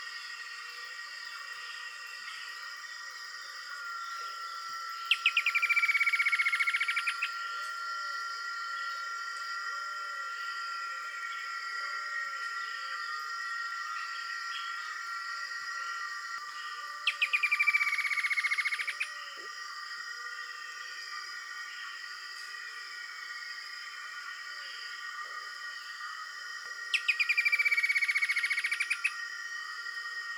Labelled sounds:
Straight-billed Woodcreeper (Dendroplex picus)
- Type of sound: song